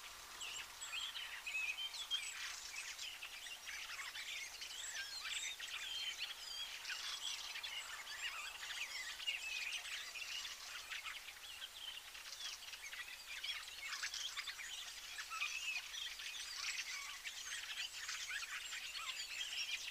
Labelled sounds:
Redwing (Turdus iliacus)